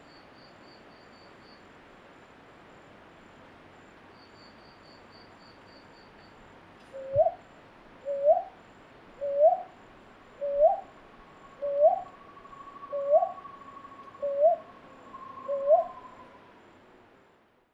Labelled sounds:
Brown Hawk-Owl (Ninox scutulata)
- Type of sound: song